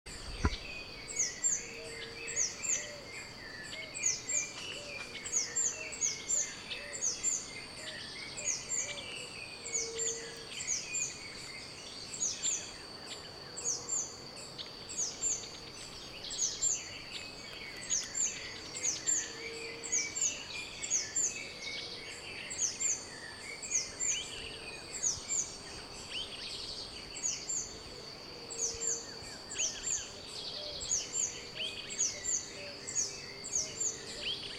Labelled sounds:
Chestnut-vented Conebill (Conirostrum speciosum)
- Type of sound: song
- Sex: male
- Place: Foz do Iguaçu, Foz do Iguaçu, Paraná, Brazil
- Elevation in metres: 180
- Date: 2020-09-30 06:21